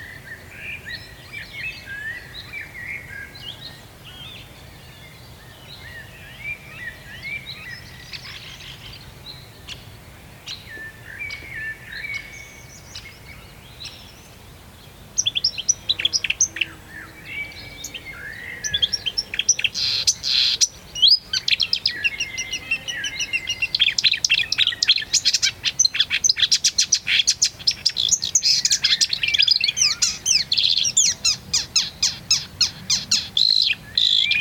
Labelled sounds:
Marsh Warbler (Acrocephalus palustris)
- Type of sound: song